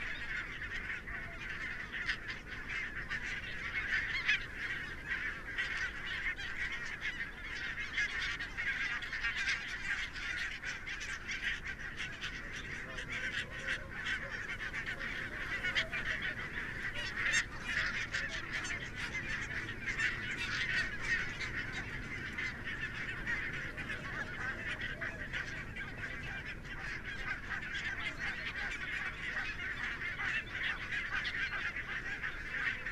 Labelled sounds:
Barnacle Goose (Branta leucopsis)